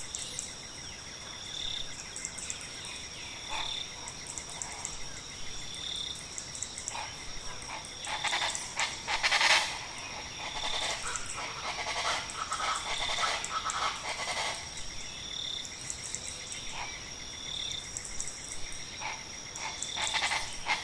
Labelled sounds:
Colombian Chachalaca (Ortalis columbiana)
- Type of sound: song